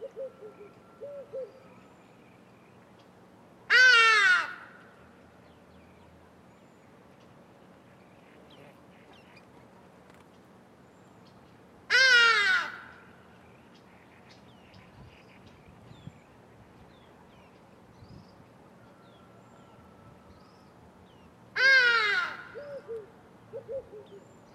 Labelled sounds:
Hadada Ibis (Bostrychia hagedash)
- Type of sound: call